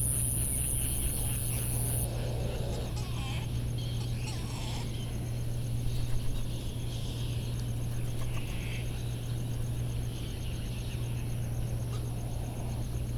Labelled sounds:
Bonin Petrel (Pterodroma hypoleuca)